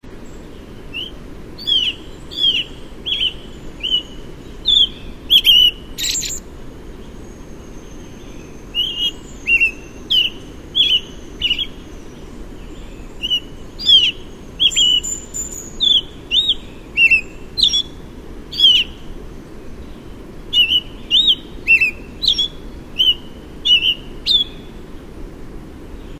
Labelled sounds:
Austral Thrush (Turdus falcklandii)
- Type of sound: song
- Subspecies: magellanicus
- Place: Parque Alerce Andino, Chile
- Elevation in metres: 130
- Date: 2006-02-06